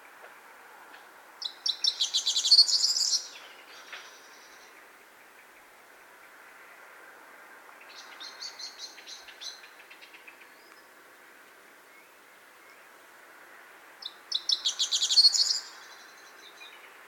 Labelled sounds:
Corn Bunting (Emberiza calandra)
- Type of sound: song